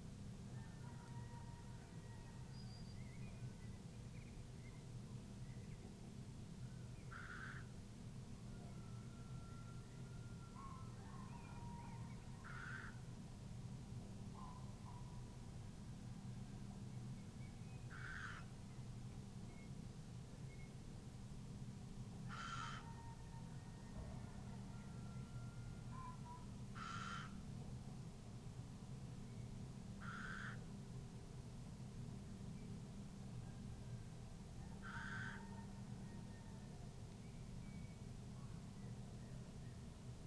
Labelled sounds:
Little Owl (Athene noctua)
- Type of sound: call